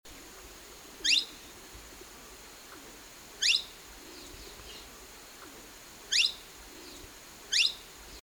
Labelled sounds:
Plum-headed Parakeet (Psittacula cyanocephala)
- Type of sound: call
- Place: gir national park gujarat india, India
- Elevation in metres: 100